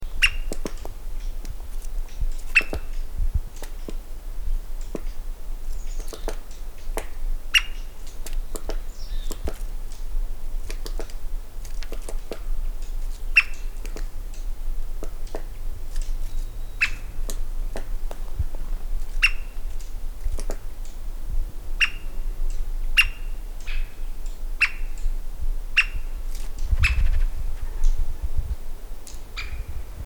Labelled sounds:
American Three-toed Woodpecker (Picoides dorsalis)
- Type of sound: call
- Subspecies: dorsalis
- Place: Jackson County, Colorado, United States
- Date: 2007-06-26 13:00
- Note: calls and tapping from a male bird